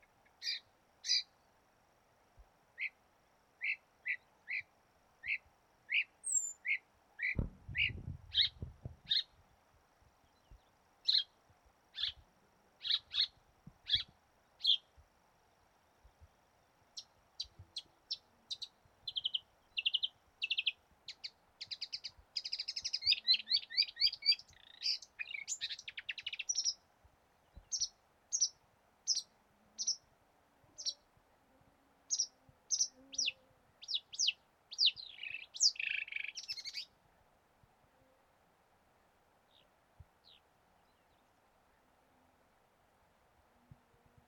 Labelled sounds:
Marsh Warbler (Acrocephalus palustris)